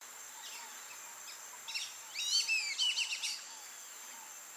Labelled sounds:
Black-bellied Whistling Duck (Dendrocygna autumnalis)
- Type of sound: call
- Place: Hotel Fazenda Mato Grosso, Coxipo, Mato Grosso, Brazil
- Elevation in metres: 160
- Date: 2017-04-01 13:00